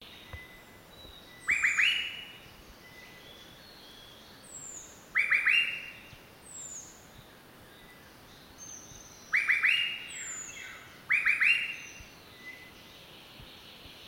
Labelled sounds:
Fülleborn's Boubou (Laniarius fuelleborni)
- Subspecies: usambaricus
- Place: Uluguru Mts. Above Tegetero Mission, Tanzania
- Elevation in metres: 1400
- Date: 2015-09-11 17:00